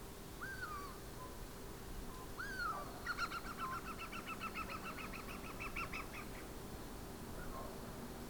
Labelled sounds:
Great Spotted Cuckoo (Clamator glandarius)
- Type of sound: nocturnal flight call
- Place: Episkopi, Paphos, Cyprus
- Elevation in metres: 160
- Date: 2024-03-20 00:08